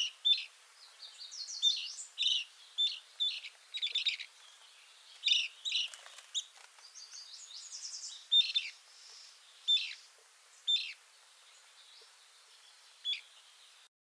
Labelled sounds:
Northern Beardless Tyrannulet (Camptostoma imberbe)
- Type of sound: call